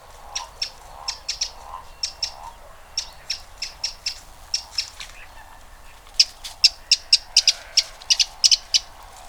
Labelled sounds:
Eastern Subalpine Warbler (Curruca cantillans)
- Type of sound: alarm call
- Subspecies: albistriata
- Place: Pignola, Provincia di Potenza, Basilicata, Italy
- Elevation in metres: 750
- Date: 2016-03-22 09:30